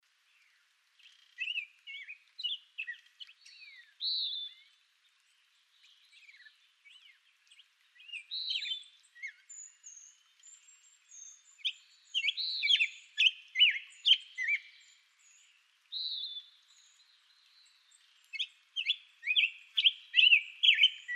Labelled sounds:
Black-headed Grosbeak (Pheucticus melanocephalus)
- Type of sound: song
- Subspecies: melanocephalus
- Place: Rucker Canyon, Chiricahua Mountains, United States
- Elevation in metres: 1700
- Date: 2015-05-31 09:55
- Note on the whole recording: singing from the canopy of a Douglas Fir and then inside an oak; strong wind gusts; several songs have soft trailing off with elaborate soft flourishes, e.g., between the last two major songs the space after about 3:33 is continuous little notes for which one has to listen closely, as though it is a different bird in the background